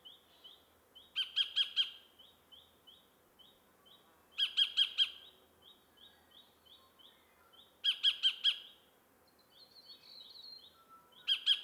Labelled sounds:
Sacred Kingfisher (Todiramphus sanctus)
- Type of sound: song